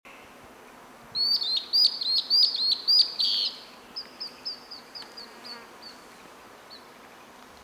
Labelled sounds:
Cinnamon-chested Bee-eater (Merops oreobates)
- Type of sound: song
- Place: Zimmerman Plot, Kakamega Forest, Kenya
- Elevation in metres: 1600
- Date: 2017-03-29 14:00